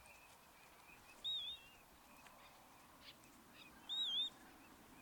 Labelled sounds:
Grey Plover (Pluvialis squatarola)
- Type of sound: flight call
- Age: adult
- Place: Goulven, Finistère, Bretagne, France
- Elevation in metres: 0
- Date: 2021-01-08 12:34